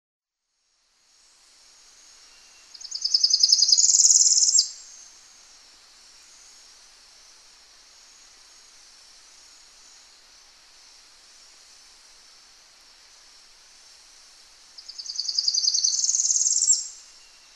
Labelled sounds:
Tropical Parula (Setophaga pitiayumi)
- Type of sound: song
- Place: Lower escalera, Bolivar, Venezuela
- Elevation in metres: 200
- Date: 2002-07-26 09:30
- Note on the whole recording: ID certainty 100%. (Archiv. tape 153 side B track 16 seq. A)